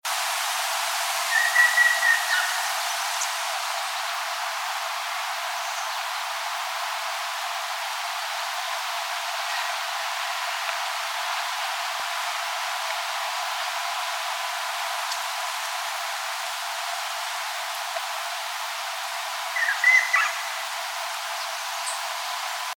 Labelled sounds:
Grey-headed Woodpecker (Picus canus)
- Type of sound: song
- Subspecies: jessoensis
- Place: Maoershan (nr Forest Research Station), Heilongjiang Province, China
- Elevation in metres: 360
- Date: 2012-07-13 08:00
- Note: Calling from scattered trees in more open areas close to mixed deciduous-pine plantation